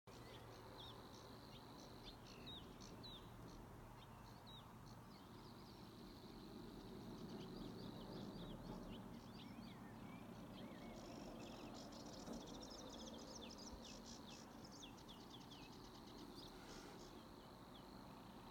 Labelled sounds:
Savi's Warbler (Locustella luscinioides)
- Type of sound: song
- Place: Gösjön, Mellerud Municipality, Västra Götalands län, Sweden
- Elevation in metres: 50
- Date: 2019-05-04 00:30